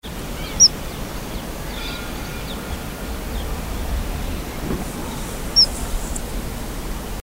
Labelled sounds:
Common Kingfisher (Alcedo atthis)
- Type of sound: call
- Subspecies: atthis
- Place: Garija Temple, Kosi River, Uttarakhand, India
- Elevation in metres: 600
- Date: 2011-03-03
- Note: Calling from the boulder strewn riverbed